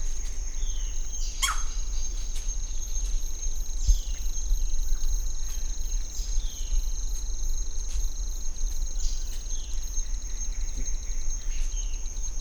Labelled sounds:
Stresemann's Bristlefront (Merulaxis stresemanni)
- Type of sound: call